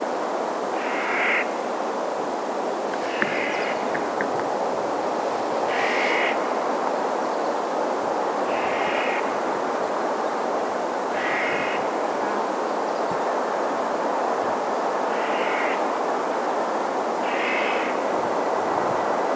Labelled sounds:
Clark's Nutcracker (Nucifraga columbiana)
- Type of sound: call
- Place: Wildhorse Meadows Road, San Bernardino Mountains, San Bernardino County, California, United States
- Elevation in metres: 2400
- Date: 2019-08-03 15:42
- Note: Recorded on a north-facing slope in an area with Jeffrey pine, single-leaf pinyon pine, white fir, and western juniper. Recorded in somewhat windy conditions. Equipment: Sony PCM-M10 and a Sennheiser ME67. Edits: trimmed and normalized to -3 dB